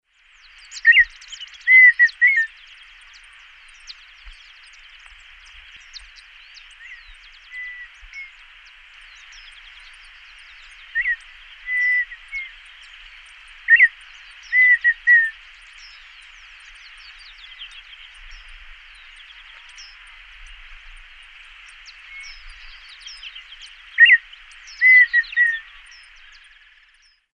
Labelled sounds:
Red-winged Tinamou (Rhynchotus rufescens)
- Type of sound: song
- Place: Argentina Estacion Altona, Tapalque, Buenos Aires, Argentina
- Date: 2004-02-01